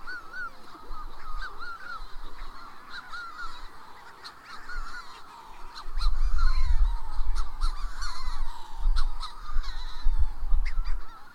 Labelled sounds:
Manx Shearwater (Puffinus puffinus)